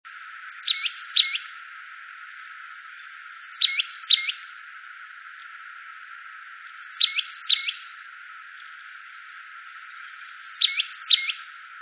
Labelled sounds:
Oak Titmouse (Baeolophus inornatus)
- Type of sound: song
- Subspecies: affabilis
- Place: Humber County Park, Idlewyld, California, United States
- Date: 1994-04-07